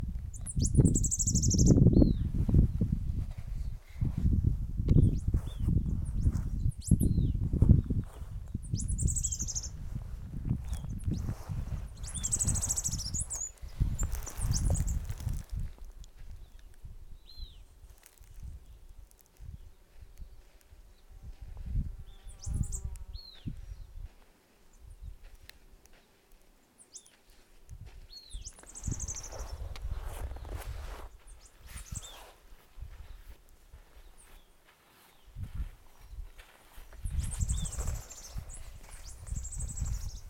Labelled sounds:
Sooty-capped Bush Tanager (Chlorospingus pileatus)
- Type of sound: song
- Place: Volcan Irazu National Park, Costa Rica
- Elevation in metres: 3400
- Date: 2019-03-10 07:00